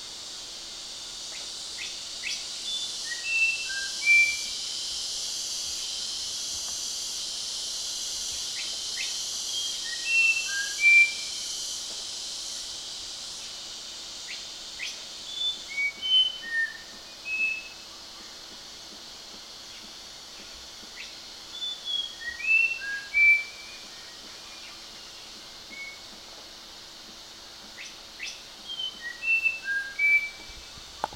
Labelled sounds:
Melodious Babbler (Malacopteron palawanense)
- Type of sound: song